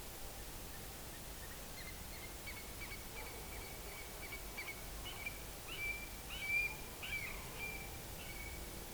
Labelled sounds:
Eurasian Stone-curlew (Burhinus oedicnemus)
- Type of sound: nocturnal flight call
- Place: Chanteix, Corrèze, Nouvelle-Aquitaine, France
- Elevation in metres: 400
- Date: 2020-04-02 23:21